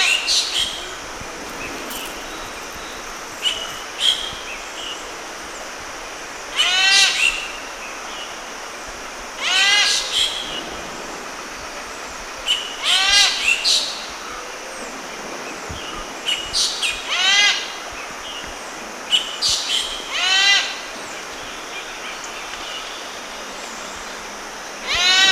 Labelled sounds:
Sri Lanka Grey Hornbill (Ocyceros gingalensis)
- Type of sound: call